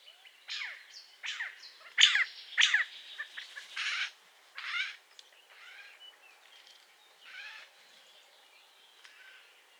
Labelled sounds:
California Quail (Callipepla californica)
- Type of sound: alarm call, call, outburst call
- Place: Aghione, Haute-Corse, Corse, France
- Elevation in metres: 70
- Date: 2019-04-07 06:30